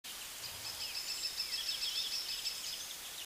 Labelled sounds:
Lesser Spotted Woodpecker (Dryobates minor)
- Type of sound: song
- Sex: male
- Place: arroyo algarbe, hinojos, huelva, andalucía, Spain
- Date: 2016-01-26
- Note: Pinar humbrío a la orilla de un arroyo